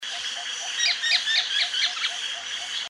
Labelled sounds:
Rusty-backed Spinetail (Cranioleuca vulpina)
- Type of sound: subsong
- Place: Rio Araguaia, Parque Estadual do Cantão, Pium, Tocantins, Brazil
- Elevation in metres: 170
- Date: 2000-01-26 6:22
- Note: DCB 305-12Bc